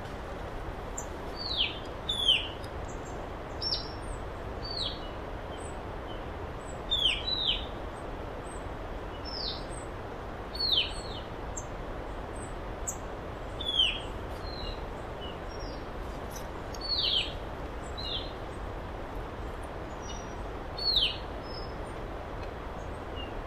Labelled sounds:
White-capped Tanager (Sericossypha albocristata)
- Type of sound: call, song
- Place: PNR Ucumarí, Pereira, Risaralda, Colombia
- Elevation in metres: 2100
- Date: 2015-10-18 09:30